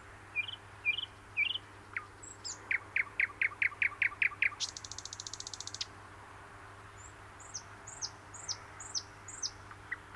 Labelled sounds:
Thrush Nightingale (Luscinia luscinia)
- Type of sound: song